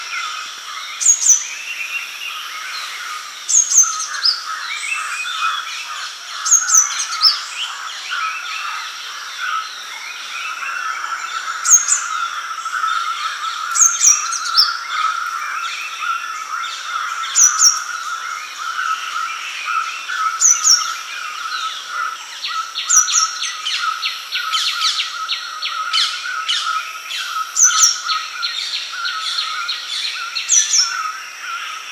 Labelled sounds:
Purple-rumped Sunbird (Leptocoma zeylonica)
- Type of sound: call
- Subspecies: zeylonica
- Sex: male
- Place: Udawattakele, Kandy, Sri Lanka
- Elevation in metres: 600
- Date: 2007-03-16 06:30
- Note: One male in small trees along road below Forest Office